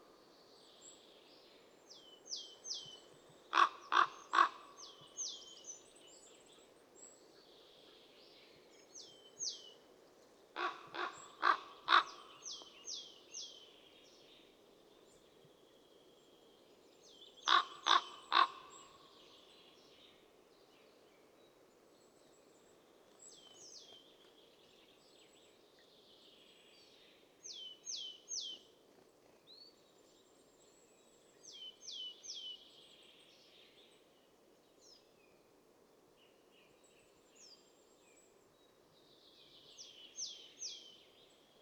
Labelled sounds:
Northern Raven (Corvus corax)
- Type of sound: call